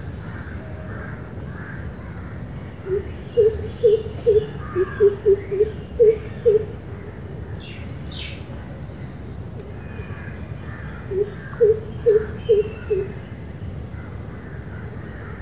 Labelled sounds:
Greater Coucal (Centropus sinensis)
- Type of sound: call